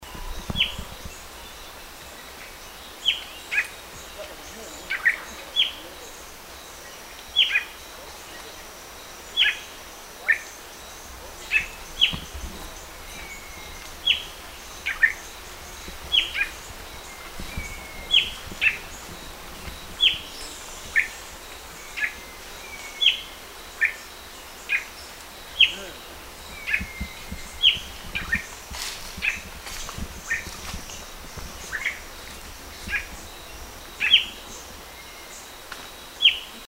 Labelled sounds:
Blue-crowned Chlorophonia (Chlorophonia occipitalis)
- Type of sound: song
- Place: Finca Las Nubes, overlook 1, Guatemala
- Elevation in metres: 1600
- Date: 2013-03-07 09:00
- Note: Bird singing from top of canopy near one of the overlooks